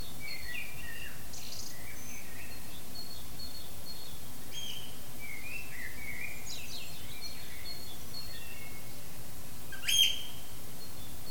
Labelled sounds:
Eurasian Oystercatcher (Haematopus ostralegus)
- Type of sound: flight call
- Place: Amersfoort, Graaf Janlaan, Utrecht, Netherlands
- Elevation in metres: 10
- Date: 2019-03-22 05:16
- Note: calling and calling